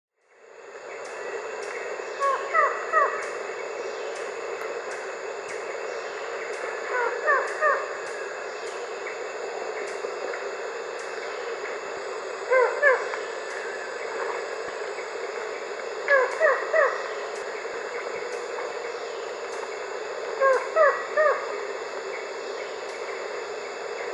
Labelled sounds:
Lined Forest Falcon (Micrastur gilvicollis)
- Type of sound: song
- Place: Brownsberg, Brokopondo, Suriname
- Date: 2014-03-17 17:00